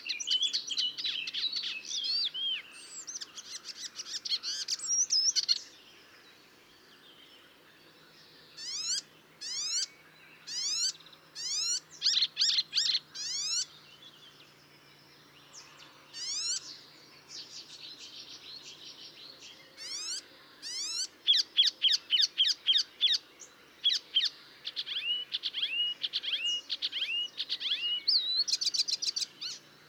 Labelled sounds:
Icterine Warbler (Hippolais icterina)
- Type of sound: song